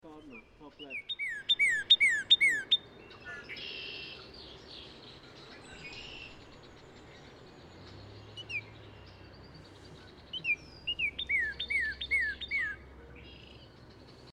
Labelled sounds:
Northern Cardinal (Cardinalis cardinalis)
- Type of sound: song
- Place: Pelee (near Leamington), Essex County, Ontario, Canada
- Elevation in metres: 180
- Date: 2019-05-13 11:30